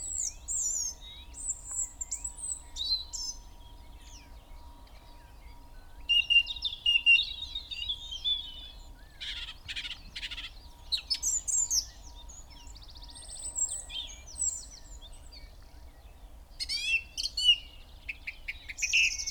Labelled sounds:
Song Thrush (Turdus philomelos)
- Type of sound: song